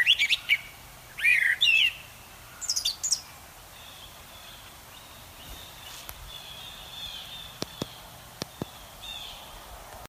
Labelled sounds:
Brown Thrasher (Toxostoma rufum)
- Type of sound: song